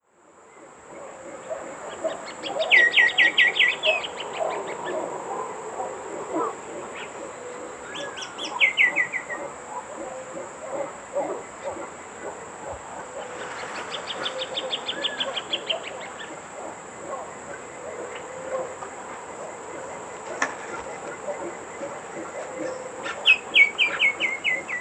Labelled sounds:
Plain Thornbird (Phacellodomus inornatus)
- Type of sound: call
- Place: Finca La Bretaña, Vereda Guaracuara, San Luis de Palenque, Casanare, Colombia
- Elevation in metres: 190
- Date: 2012-07-12 09:20
- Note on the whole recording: Bosque de Galeria.Reference:OHMJPLDB0720